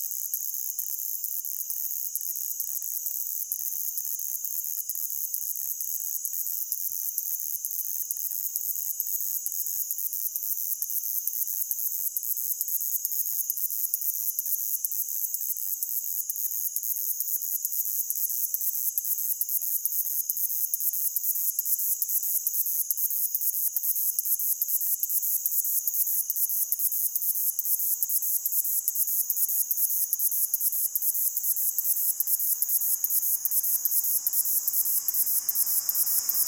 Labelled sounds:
Pacific Ducetia (Ducetia japonica)
- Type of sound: calling song